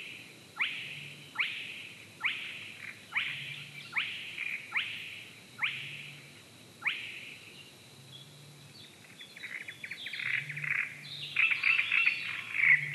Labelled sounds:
Great Reed Warbler (Acrocephalus arundinaceus)
- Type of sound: song